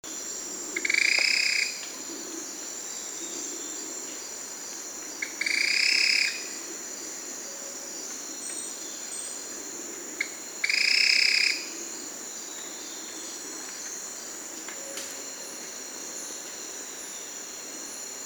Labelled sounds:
Helmeted Pygmy Tyrant (Lophotriccus galeatus)
- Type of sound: call, song
- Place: Cristalino Jungle Lodge, MT, Brazil
- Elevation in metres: 260
- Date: 2003-04-06 07:28
- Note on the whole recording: terra firme forest with bamboo - different individual from that recorded in XC284965 - according to the guide, the banging sounds are monkeys opening Brazil nuts